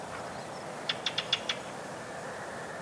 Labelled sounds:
Ring Ouzel (Turdus torquatus)
- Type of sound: call
- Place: Zwevegem, West-Vlaanderen, Vlaanderen, Belgium
- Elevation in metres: 60
- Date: 2016-04-05 09:00